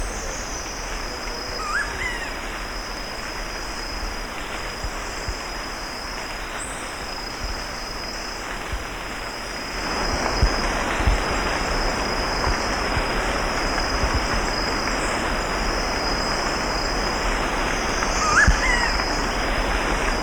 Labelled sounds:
Waved Woodpecker (Celeus undatus)
- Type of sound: song?
- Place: La Escalera, Sierra de Lema, Bolívar, Venezuela
- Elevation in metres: 1300
- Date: 1994-07-14
- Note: Rushing creek in background